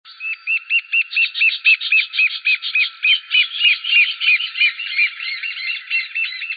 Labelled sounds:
Pacific Hornero (Furnarius cinnamomeus)
- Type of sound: song
- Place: Churute Reserva, Guayas, Ecuador
- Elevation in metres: 20
- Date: 1990-07-14